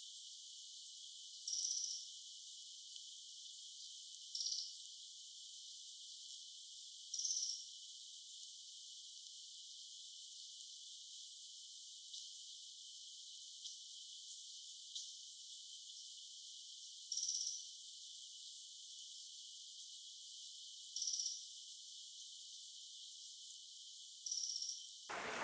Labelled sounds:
Red-breasted Flycatcher (Ficedula parva)
- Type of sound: call